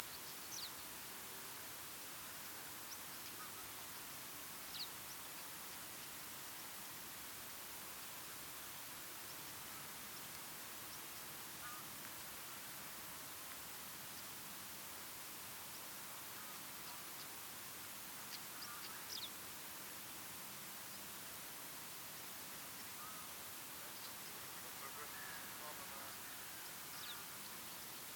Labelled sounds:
Tawny Pipit (Anthus campestris)
- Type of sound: call, flight call
- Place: Arrondissement Antwerpen (near Kalmthout), Antwerp, Flanders, Belgium
- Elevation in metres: 20
- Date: 2023-09-07 08:30